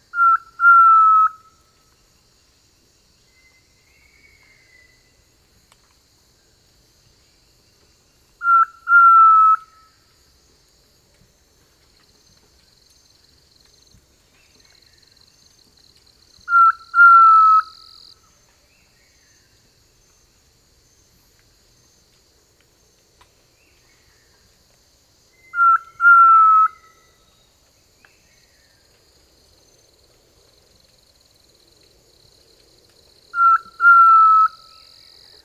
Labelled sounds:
Ochre-striped Antpitta (Grallaria dignissima)
- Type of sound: song